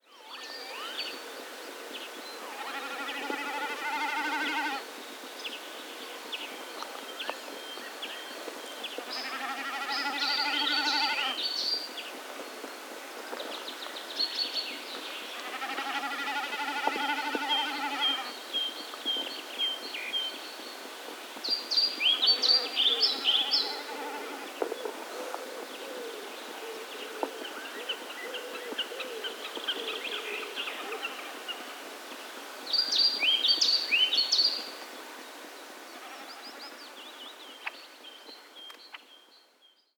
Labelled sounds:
Common Snipe (Gallinago gallinago)
- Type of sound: display flight, song
- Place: Ruotila, Kouvola, Kymenlaakso, Finland
- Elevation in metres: 40
- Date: 2017-05-13 07:58